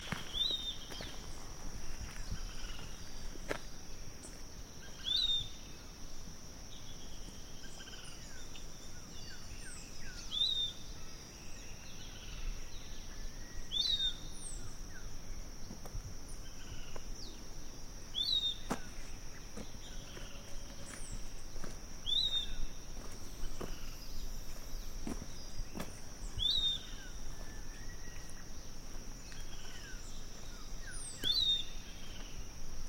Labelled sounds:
Piratic Flycatcher (Legatus leucophaius)
- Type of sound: call, song
- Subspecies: leucophaius
- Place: Ridge south of Miazi, Nangaritza, Zamora-Chinchipe, Ecuador
- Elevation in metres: 1100
- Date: 2020-02-01 11:09